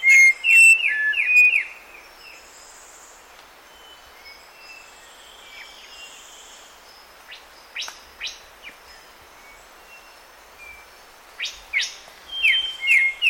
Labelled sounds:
Melodious Babbler (Malacopteron palawanense)